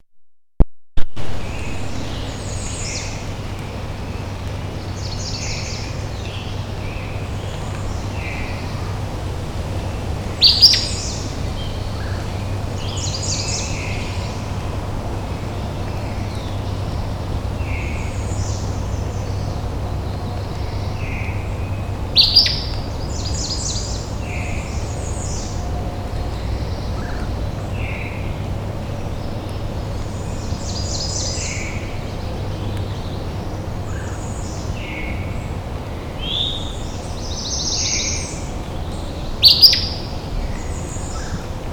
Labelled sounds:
Acadian Flycatcher (Empidonax virescens)
- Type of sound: song
- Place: Glenn Rd., United States
- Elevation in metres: 309
- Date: 2011-06-23 08:43